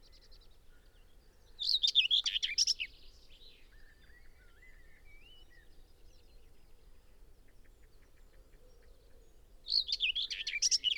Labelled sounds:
Common Whitethroat (Curruca communis)
- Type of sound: song
- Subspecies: communis
- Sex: male
- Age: adult
- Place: Ryedale District, (near Helperthorpe), North Yorkshire, England, United Kingdom
- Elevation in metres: 80
- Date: 2020-07-08 07:11